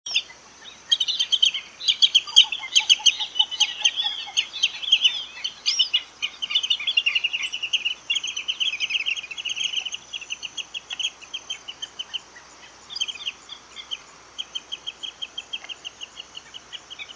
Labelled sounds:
Lesser Yellowlegs (Tringa flavipes)
- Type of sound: flight call
- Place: Piscicultura - Goiânia, Goiânia, Goiás, Brazil
- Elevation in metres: 700
- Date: 2018-11-27 18:10